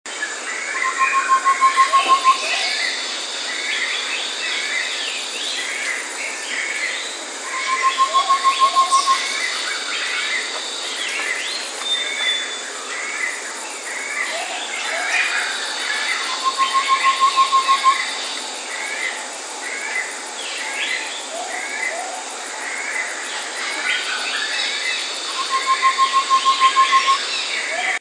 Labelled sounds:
Blue-headed Crested Flycatcher (Trochocercus nitens)
- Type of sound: song
- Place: Rhoko Forest (Cercopan), Iko Esai, Cross River., Nigeria
- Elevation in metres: 150
- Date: 2015-04-02 14:00